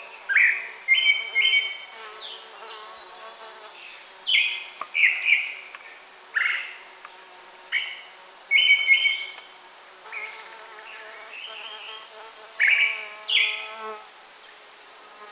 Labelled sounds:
Black Thrush (Turdus infuscatus)
- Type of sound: song